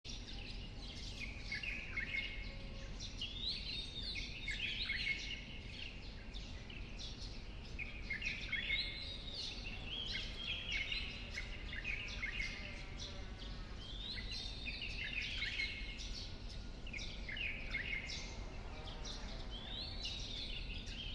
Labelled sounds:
Light-vented Bulbul (Pycnonotus sinensis)
- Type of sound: song
- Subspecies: sinensis
- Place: central Dujiangyan, Sichuan, China
- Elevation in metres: 700
- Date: 2016-06-05 07:00